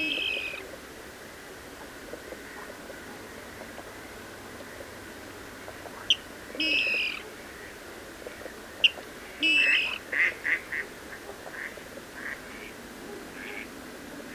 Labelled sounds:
Water Rail (Rallus aquaticus)
- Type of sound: song